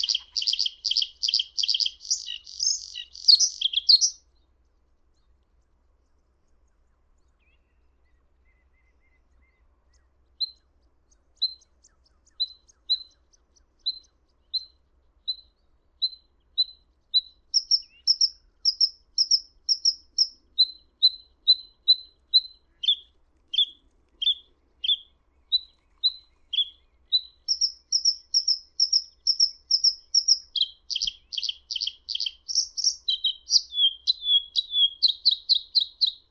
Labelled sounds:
Bluethroat (Luscinia svecica)
- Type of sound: song